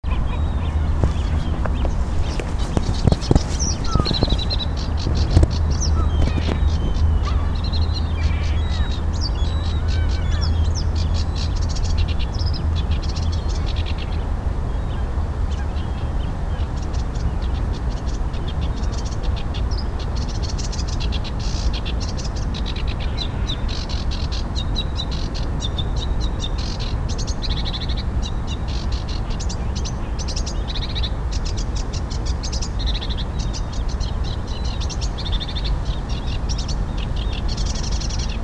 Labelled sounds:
Sedge Warbler (Acrocephalus schoenobaenus)
- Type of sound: song
- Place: Moskvorech'ye-Saburovo (near Moskva), Moskva, Moscow, Russian Federation
- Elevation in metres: 130
- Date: 2018-07-21 11:30
- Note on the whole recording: The bird was singing in the reeds at the shoreline of the pond